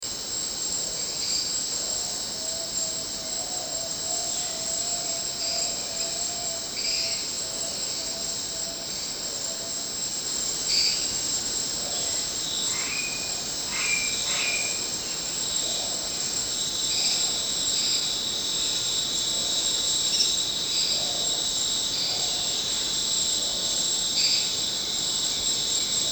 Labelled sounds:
West Solomons Owl (Athene jacquinoti)
- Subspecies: eichhorni
- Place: Vundutara-Pavora River, Choisul, Solomon Islands
- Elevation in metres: 50